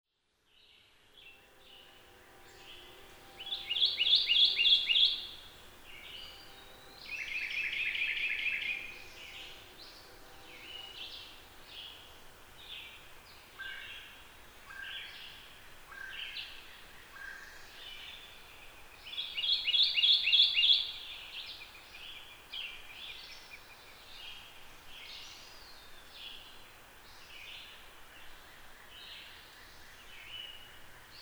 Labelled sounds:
Kentucky Warbler (Geothlypis formosa)
- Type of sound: song
- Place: Havre de Grace, Harford County, Maryland, United States
- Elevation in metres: 100
- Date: 2022-06-04 08:30